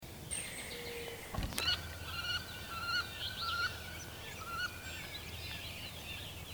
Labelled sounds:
Wood Duck (Aix sponsa)
- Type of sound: flight call
- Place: Watts Flats WMA, Town of Harmony (near Panama), Chautauqua County, New York, United States
- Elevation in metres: 440
- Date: 2016-05-22 08:35